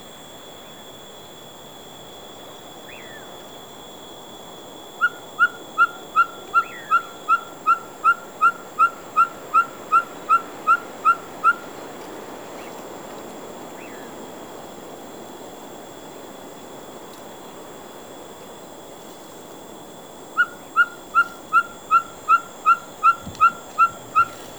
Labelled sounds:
Ferruginous Pygmy Owl (Glaucidium brasilianum)
- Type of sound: call